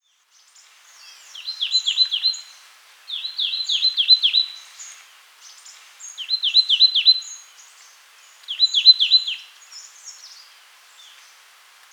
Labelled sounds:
Green Shrike-babbler (Pteruthius xanthochlorus)
- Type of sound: song
- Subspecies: xanthochlorus
- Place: Lalitpur (near Godawari), Bagmati, Central Development Region, Nepal
- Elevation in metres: 2660
- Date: 2023-03-26 11:23
- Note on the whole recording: Same two individuals as XC788642 & XC788645